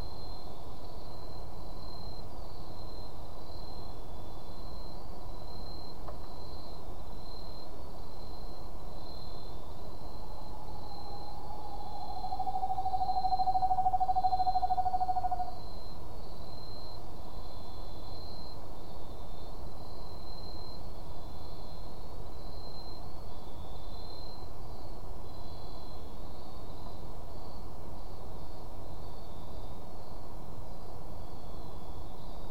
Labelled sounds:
Foothill Screech Owl (Megascops roraimae)